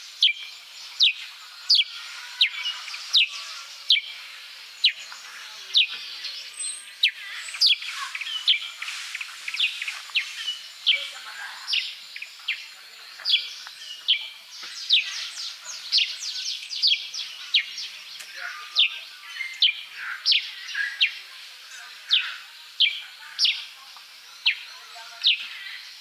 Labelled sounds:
Northern Grey-headed Sparrow (Passer griseus)
- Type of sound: song